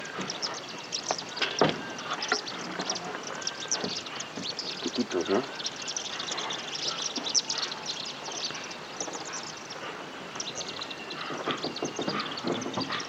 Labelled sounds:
Short-tailed Swift (Chaetura brachyura)
- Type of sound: flight call
- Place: Cuyabeno National Park, Scumbios, Ecuador
- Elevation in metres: 220
- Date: 2013-05-04 11:00
- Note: A flock of about 50 over a lake surrounded by varzea and igapó forest. Many swifts were bathing